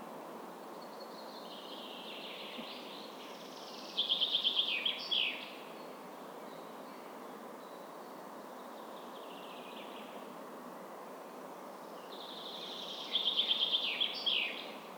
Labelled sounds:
Common Chaffinch (Fringilla coelebs)
- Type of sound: song